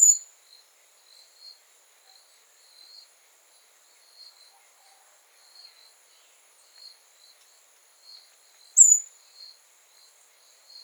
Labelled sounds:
Pale-bellied Hermit (Phaethornis anthophilus)
- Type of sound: call